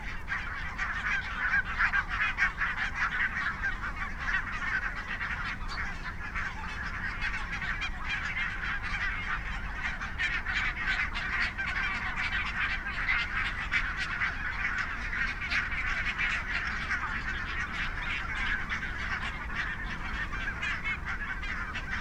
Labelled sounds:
Barnacle Goose (Branta leucopsis)